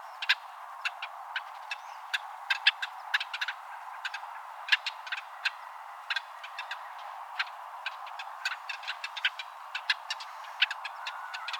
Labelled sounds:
Brewer's Blackbird (Euphagus cyanocephalus)